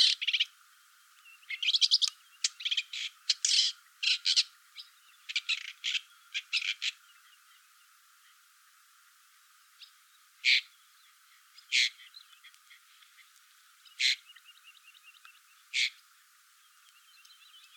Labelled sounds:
Woodchat Shrike (Lanius senator)
- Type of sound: song